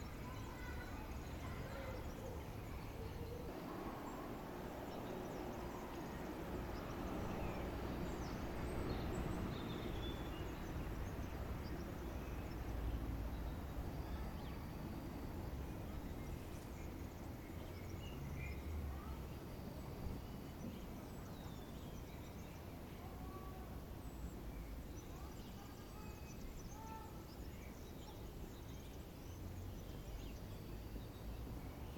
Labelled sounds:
European Serin (Serinus serinus)
- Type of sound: song